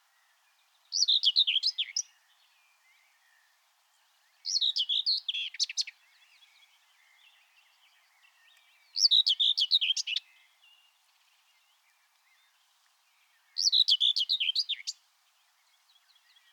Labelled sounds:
Common Whitethroat (Curruca communis)
- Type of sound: song